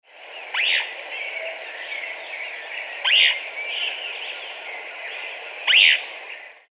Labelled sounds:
Large-tailed Antshrike (Mackenziaena leachii)
- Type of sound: song
- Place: Ocampos, San Rafael, Itapua, Paraguay
- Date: 2001-10-21